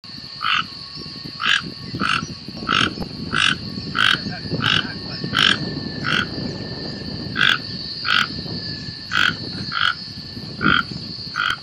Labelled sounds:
Toco Toucan (Ramphastos toco)
- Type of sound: song
- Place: Reserva do Setor Sítio de Recreio Caraíbas-Goiânia, Goiás, Brazil
- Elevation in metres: 750
- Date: 2018-10-15 8:28